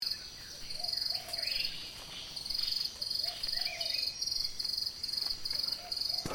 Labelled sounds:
Black-crested Bulbul (Rubigula flaviventris)
- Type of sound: song
- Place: Protection forest, first point count on forest edge, Laos university demostration forest, Vientiane Prefecture, Laos
- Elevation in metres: 240
- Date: 2018-11-18 06:30